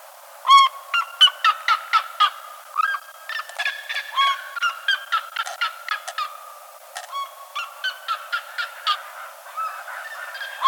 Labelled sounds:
Black-legged Seriema (Chunga burmeisteri)
- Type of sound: song